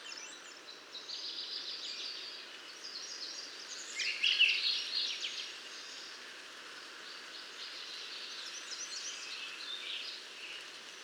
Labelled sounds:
Swainson's Thrush (Catharus ustulatus)
- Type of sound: song